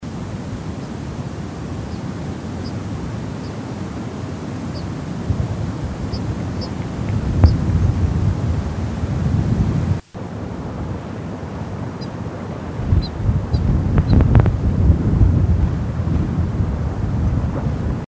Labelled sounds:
White-throated Sierra Finch (Idiopsar erythronotus)
- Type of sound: call, contact calls
- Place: Chile Tarapacá: 15 km W Laguna Parinacota, Chile
- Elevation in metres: 4400
- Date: 1987-05-02